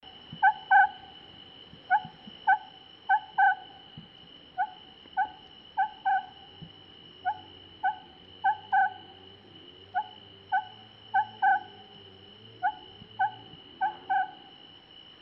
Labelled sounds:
Oriental Scops Owl (Otus sunia)
- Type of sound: song
- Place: Veal Krous, Cambodia
- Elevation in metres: 110
- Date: 2015-03-08 20:00